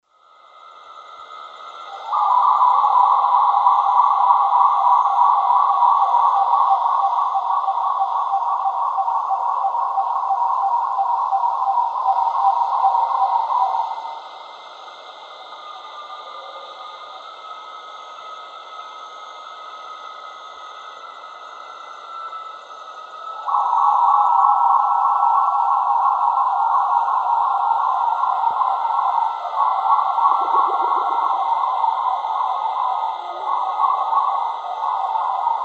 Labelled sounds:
Spot-winged Wood Quail (Odontophorus capueira)
- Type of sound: song
- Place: PP Cruce Caballero, Misiones, Argentina
- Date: 1989-12-14